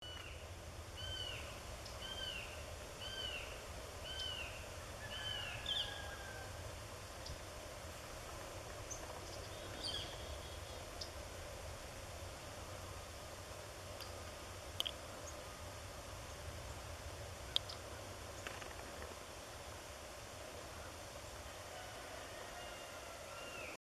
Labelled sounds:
Northern Goshawk (Accipiter gentilis)
- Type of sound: call
- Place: Midville Branch, Lunenburg County, Nova Scotia, Canada
- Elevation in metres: 80
- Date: 2017-09-14 08:30
- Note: Updated formerly mystery recording. Notes were as follows: From a raptor in a woodland setting. More notes on habitat given in the previous upload of the same day and time, same bird. Bird was seen flying up from the ground, on or near an old rubble wall at edge of woods. Flew off into the trees, flying low. Observed a large raptor flying away from me, banded tail of notable length, which had a strong terminal dark band. Colour of the back and wings was in the dark range, and had mottled appearance of good camouflage, brown/grey/and mottled lighter tones. The body of this bird appeared larger than I expected (I mean the "barrel" or girth, as I saw it flying away from me, not side-on), and the strong wings took it into the trees, navigating the brush and trees with surprising ease for a large bird...though I did hear some noise as it hastily flew away, it did hit a few branches